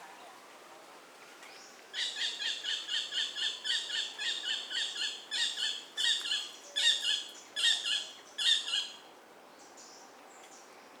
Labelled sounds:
Collared Kingfisher (Todiramphus chloris)
- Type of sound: call
- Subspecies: armstrongi
- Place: Bang Kachao, Samut Prakan, Thailand
- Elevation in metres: 0
- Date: 2020-03-13 13:00
- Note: Seen briefly before recording, but not when recording started